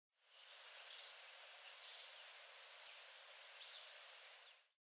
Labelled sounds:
Buff-bellied Hummingbird (Amazilia yucatanensis)
- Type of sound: flight call
- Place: Sabal Palm Sanctuary, Cameron, Texas, United States
- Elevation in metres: 10
- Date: 2011-06-24 16:14